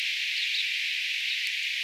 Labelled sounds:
Richard's Pipit (Anthus richardi)
- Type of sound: call
- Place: Baikal Ringing Station, Tankhoy, Irkutsk, Russian Federation
- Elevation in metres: 440
- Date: 2018-05-19 07:30